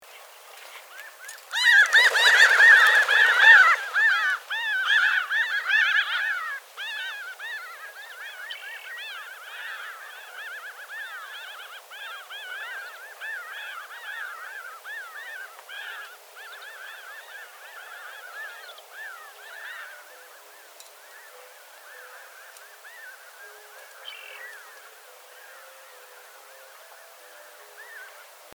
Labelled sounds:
Pinyon Jay (Gymnorhinus cyanocephalus)
- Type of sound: call
- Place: near Westcliffe, Custer Co., Colorado, United States
- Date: 2008-01-13 10:00
- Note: calls from a flock of about 40 as they flew away from some feeders